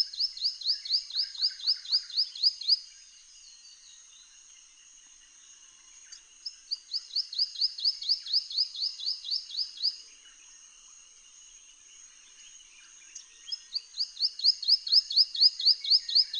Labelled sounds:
Lemon-bellied Crombec (Sylvietta denti)
- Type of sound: song